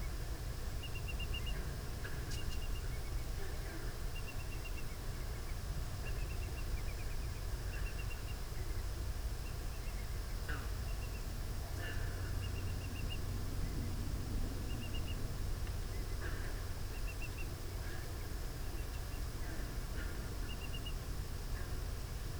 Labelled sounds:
Hudsonian Whimbrel (Numenius hudsonicus)
- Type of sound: nocturnal flight call